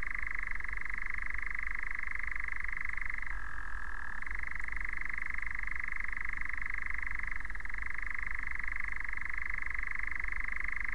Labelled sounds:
European Nightjar (Caprimulgus europaeus)